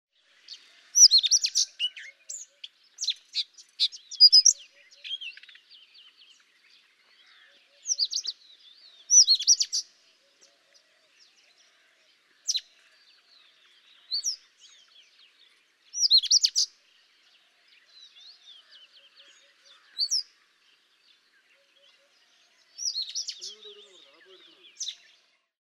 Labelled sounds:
Indian Robin (Copsychus fulicatus)
- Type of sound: song
- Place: Bokkapuram area, The Nilgiris County, Tamil Nadu, India
- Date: 2017-04-18 6:15